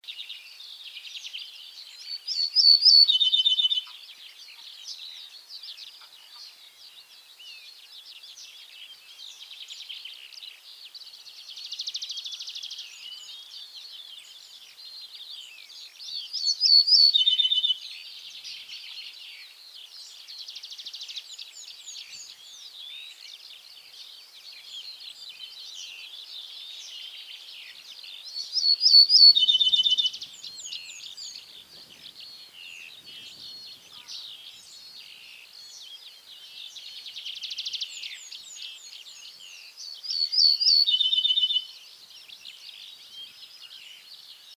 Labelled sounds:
Ortolan Bunting (Emberiza hortulana)
- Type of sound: song
- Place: Havelland, Road Prietzen to Gülpe, Germany
- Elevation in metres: 20
- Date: 2021-05-17 09:32